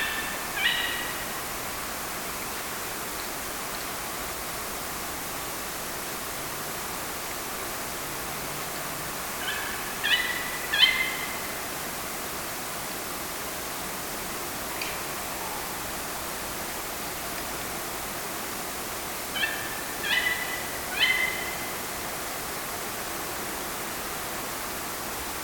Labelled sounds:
Tawny Owl (Strix aluco)
- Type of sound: call